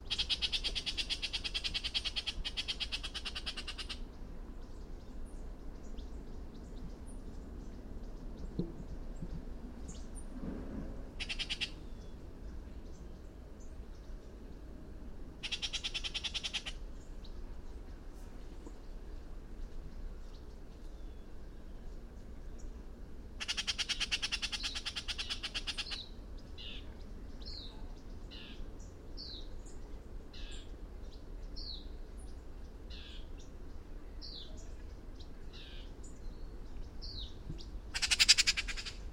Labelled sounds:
Bullock's Oriole (Icterus bullockii)
- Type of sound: alarm call
- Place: Mx, Distrito Federal, Lomas de Bezares, Calle Colina, Mexico
- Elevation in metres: 2400
- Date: 2015-11-11 10:30